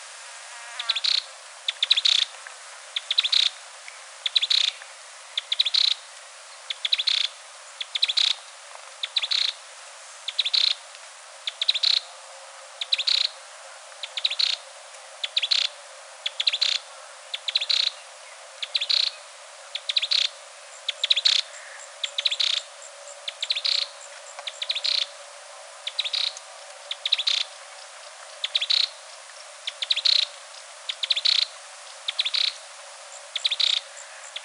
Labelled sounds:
Rufous-sided Pygmy Tyrant (Euscarthmus rufomarginatus)
- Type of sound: song
- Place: nascente ribeirão Monte Santo, Rio Sono, Tocantins, Brazil
- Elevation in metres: 300
- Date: 2016-08-28 17:00